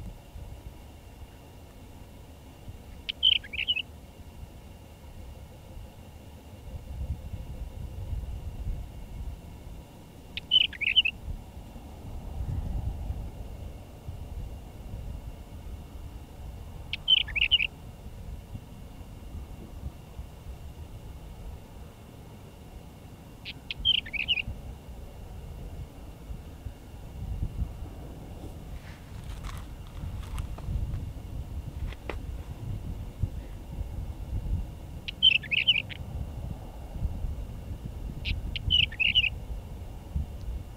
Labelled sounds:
Mourning Wheatear (Oenanthe lugens)
- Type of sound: song